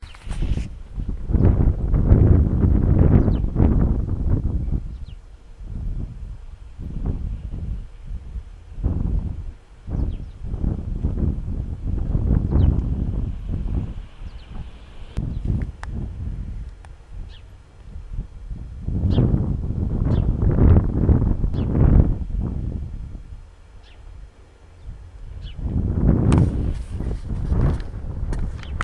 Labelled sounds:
House Sparrow (Passer domesticus)
- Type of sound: call
- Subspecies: domesticus
- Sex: female, male
- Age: adult
- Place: Iskierka (near Kęty), Powiat oświęcimski, Małopolskie, Poland
- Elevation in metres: 280
- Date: 2022-01-20 14:45
- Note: in a hedge, harsh wind in the background